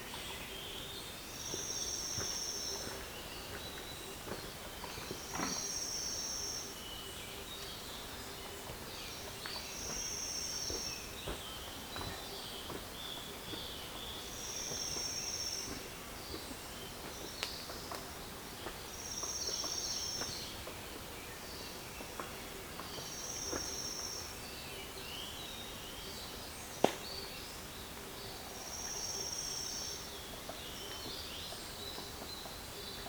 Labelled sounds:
Pale-legged Leaf Warbler (Phylloscopus tenellipes)
- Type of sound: song